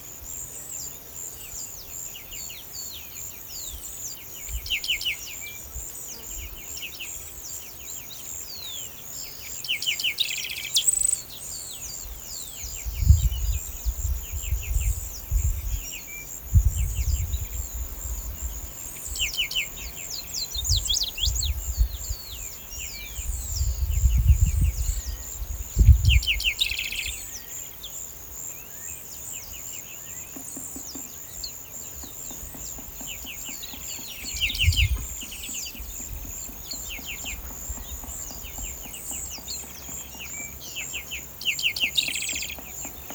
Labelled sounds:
Black-and-white Seedeater (Sporophila luctuosa)
- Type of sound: song
- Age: adult
- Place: Pereira, Risaralda, Colombia
- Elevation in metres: 1800
- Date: 2023-12-08 11:00